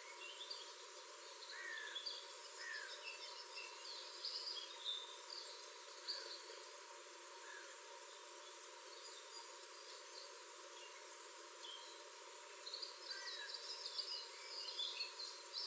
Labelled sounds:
Eurasian Blackcap (Sylvia atricapilla)
- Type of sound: song